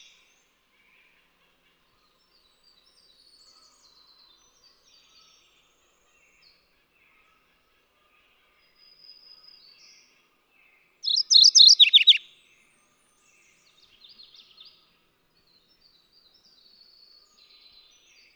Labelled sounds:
Mourning Warbler (Geothlypis philadelphia)
- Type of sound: song